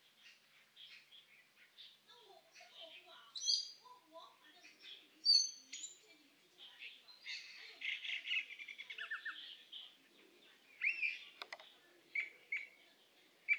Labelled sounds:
Chinese Blackbird (Turdus mandarinus)
- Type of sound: song